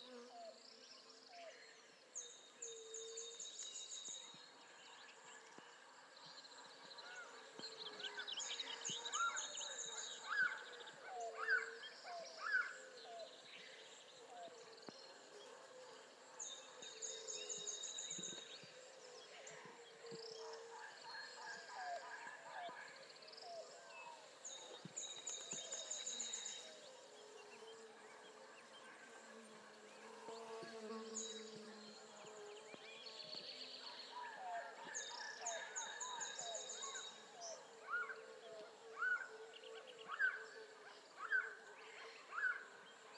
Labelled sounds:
Yellow-billed Cuckoo (Coccyzus americanus)
- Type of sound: song